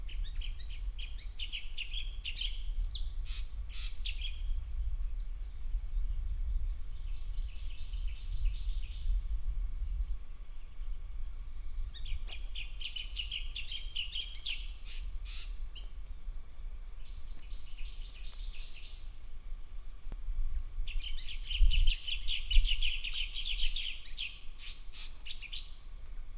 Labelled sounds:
Bronzed Drongo (Dicrurus aeneus)
- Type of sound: song
- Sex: male
- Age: adult
- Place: Doi Ang Khang, North Western Thailand, Thailand
- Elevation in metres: 1400
- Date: 2023-11-07 15:00